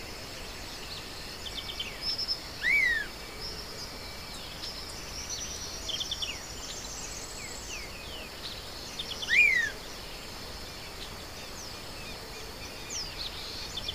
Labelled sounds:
Large Elaenia (Elaenia spectabilis)